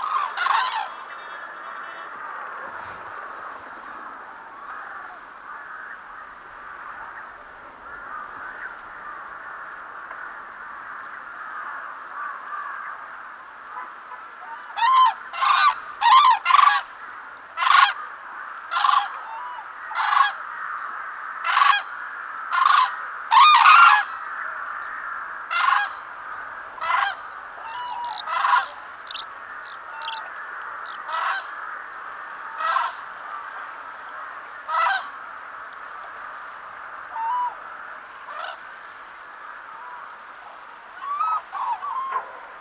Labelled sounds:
Black-necked Crane (Grus nigricollis)
- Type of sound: flight call